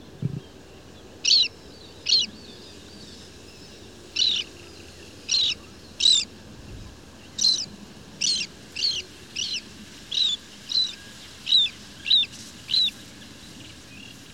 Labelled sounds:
Black Tern (Chlidonias niger)
- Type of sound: call
- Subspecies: niger
- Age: juvenile
- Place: Lexmond, Vijfheerenlanden, Utrecht, Netherlands
- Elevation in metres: 0
- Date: 2021-07-16 6:50
- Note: Recently hatched juvenile calling for food